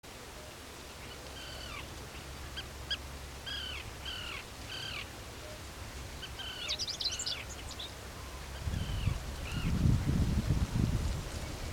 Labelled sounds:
Common Tern (Sterna hirundo)
- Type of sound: flight call
- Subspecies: longipennis
- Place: Khasan, Khasanskiy rayon, Primorskiy kray, Russian Federation
- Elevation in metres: 30
- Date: 2015-05-27 10:00